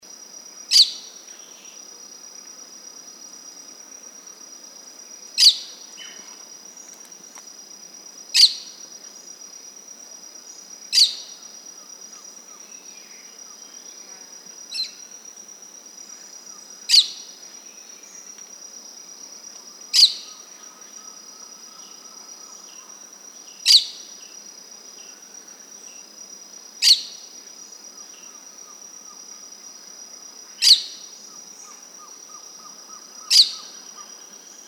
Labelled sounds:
Plain Parakeet (Brotogeris tirica)
- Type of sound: call
- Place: Estação Veracruz, Porto Seguro, BA, Brazil
- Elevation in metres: 80
- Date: 2007-09-25 06:41
- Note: A single lone bird calling from the top of a tree